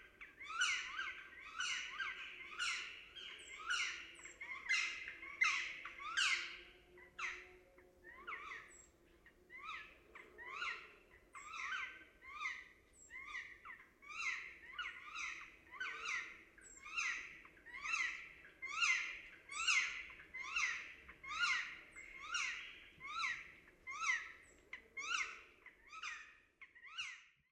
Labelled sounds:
Black Woodpecker (Dryocopus martius)
- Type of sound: call